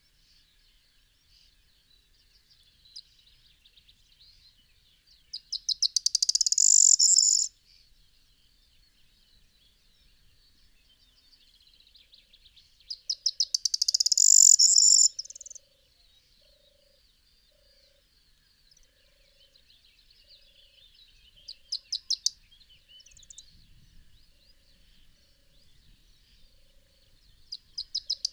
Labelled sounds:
Corn Bunting (Emberiza calandra)
- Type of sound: song